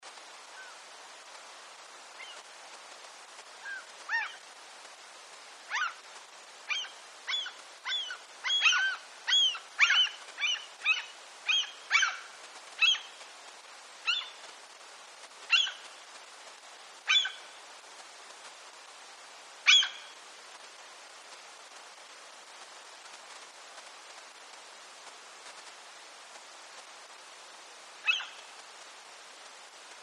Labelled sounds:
Short-billed Gull (Larus brachyrhynchus)
- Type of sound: call
- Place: Fang Mountain, United States
- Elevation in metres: 1534
- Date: 2013-07-28 22:55
- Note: Habitat was a sparsely vegetated rock glacier on the western slope of Fang Mountain. Area was primarily coarse talus with persistent snowfields. Flowing past the area are two powerful, highly-aerated alpine cascades which drain the higher reaches of the mountain